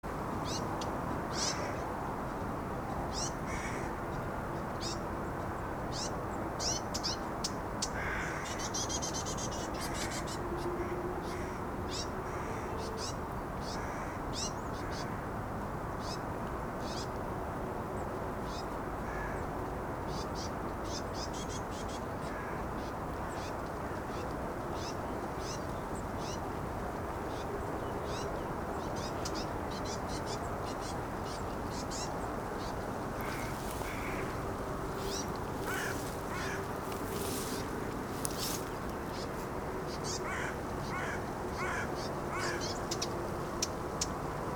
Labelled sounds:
Lesser Whitethroat (Curruca curruca)
- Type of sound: begging call, call
- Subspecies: curruca
- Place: Viktoriya, gorod Cheboksary, Chuvashia, Russian Federation
- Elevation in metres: 120
- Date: 2019-06-27 09:30